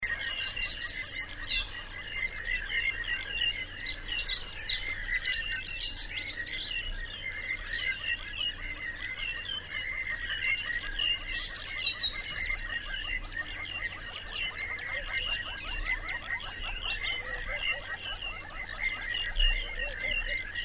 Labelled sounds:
Sabota Lark (Calendulauda sabota)
- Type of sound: song
- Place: Mashatu Game Reserve, Botswana
- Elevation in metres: 588
- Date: 2009-02-18 06:20